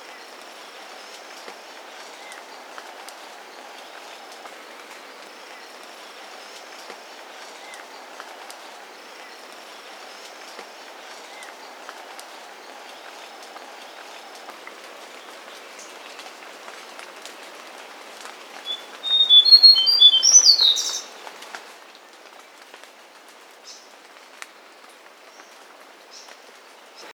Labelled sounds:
Lesser Shortwing (Brachypteryx leucophris)
- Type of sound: song